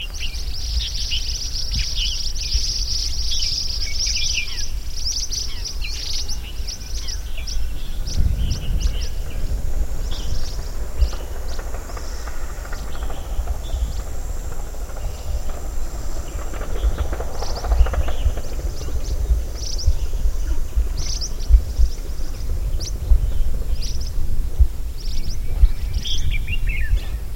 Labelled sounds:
Swinhoe's Minivet (Pericrocotus cantonensis)
- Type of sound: call
- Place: Guangxi province, Yizhou, Beishanzhen, Shanli, China
- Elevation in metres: 240
- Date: 2011-04-17